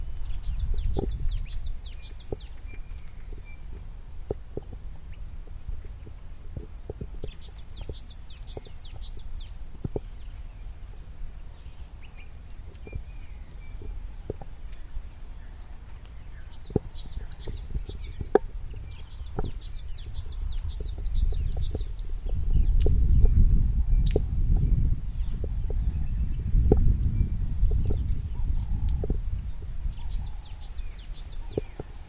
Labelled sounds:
Grey Penduline Tit (Anthoscopus caroli)
- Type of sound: song
- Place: Lazy J Ranch, Lusaka, Zambia
- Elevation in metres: 1300
- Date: 2015-04-26 11:00